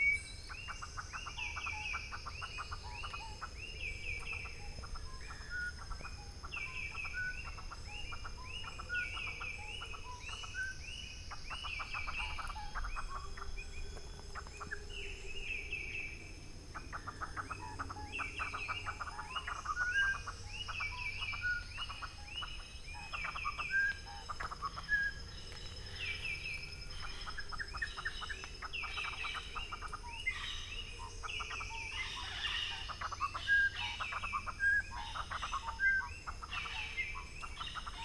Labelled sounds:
Song Wren (Cyphorhinus phaeocephalus)
- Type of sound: song